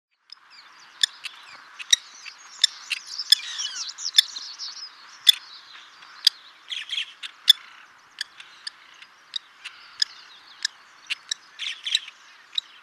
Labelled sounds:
Greater Kestrel (Falco rupicoloides)
- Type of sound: call
- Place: Engikaret Lark plains woodland edge, Arusha, Tanzania
- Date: 2019-10-30 10:30